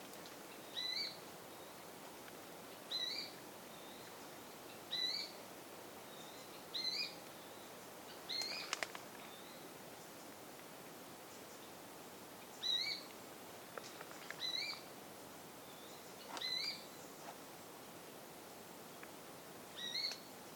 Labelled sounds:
Rufous Spinetail (Synallaxis unirufa)
- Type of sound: song
- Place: Garagoa, Boyaca, Colombia
- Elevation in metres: 2300
- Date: 2019-06-30 11:50